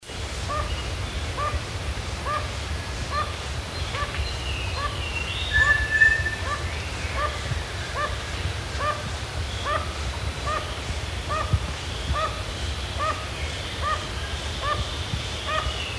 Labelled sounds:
Chestnut-tipped Toucanet (Aulacorhynchus derbianus)
- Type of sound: song
- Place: Morona-Santiago: w-slope Cord. de Cutucú, Ecuador
- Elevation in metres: 1450
- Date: 2002-08-16 6:30